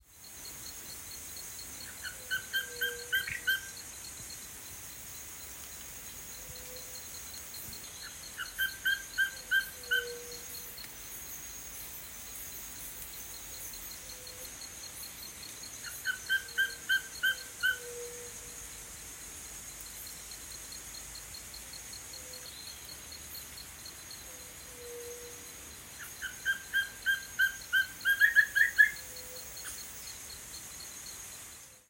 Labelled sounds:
Wing-barred Piprites (Piprites chloris)
- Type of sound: song
- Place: PNC - Puesto Cristal (near San Jose Cristal), Abaí, Caazapá, Paraguay
- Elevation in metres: 240
- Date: 2023-12-30 15:30